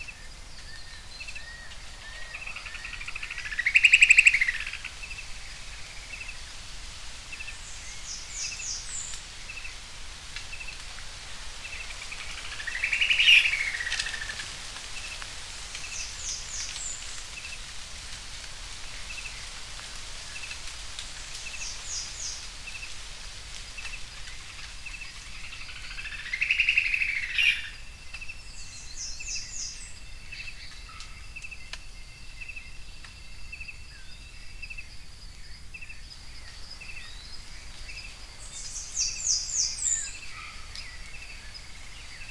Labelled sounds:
Great Xenops (Megaxenops parnaguae)
- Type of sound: song